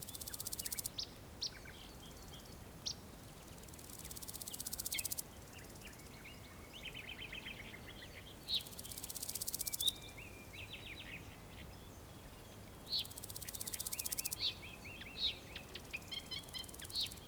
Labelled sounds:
African Reed Warbler (Acrocephalus baeticatus)
- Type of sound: song